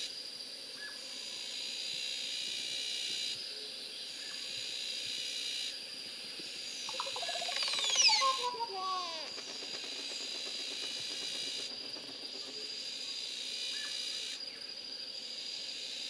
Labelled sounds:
Crested Oropendola (Psarocolius decumanus)
- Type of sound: song